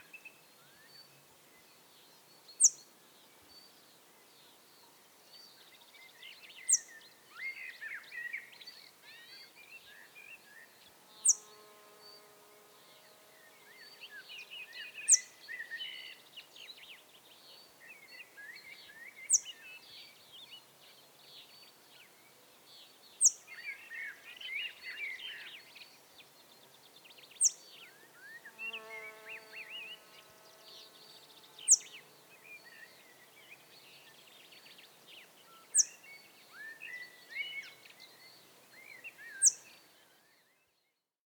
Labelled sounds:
Rock Bunting (Emberiza cia)
- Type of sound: call